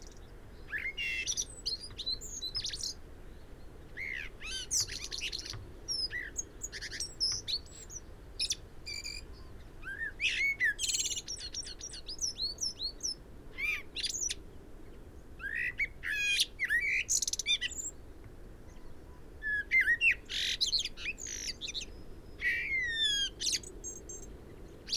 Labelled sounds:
Common Blackbird (Turdus merula)
- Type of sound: song